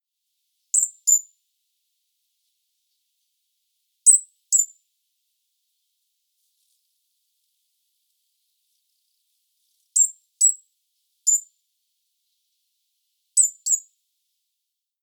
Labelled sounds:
Green-backed Firecrown (Sephanoides sephaniodes)
- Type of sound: call
- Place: Plaza Panama, Vitacura, Santiago, Región Metropolitana, Chile
- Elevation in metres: 750
- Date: 2017-08-25 06:30
- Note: The bird has been mantained perched on a stick near a feeder